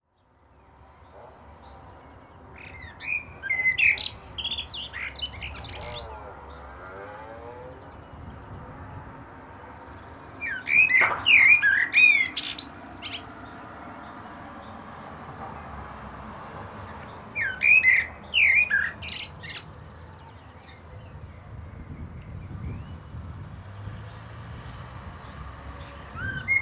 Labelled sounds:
Common Blackbird (Turdus merula)
- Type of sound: song
- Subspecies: merula
- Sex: male
- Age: adult
- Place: Hochdorf / Enz, Baden-Württemberg, Germany
- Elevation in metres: 360
- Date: 2022-03-16 16:55